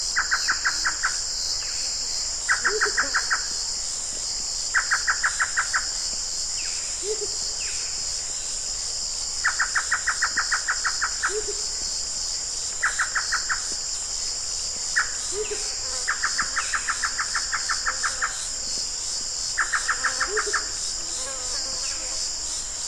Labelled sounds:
Northern Slaty Antshrike (Thamnophilus punctatus)
- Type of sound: call
- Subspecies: punctatus
- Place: Lower Rio Caura area, Bolivar, Venezuela
- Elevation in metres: 50
- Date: 1997-03-26 09:30
- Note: ID certainty 100%. (Archiv. tape 55 side A track 28 seq. A)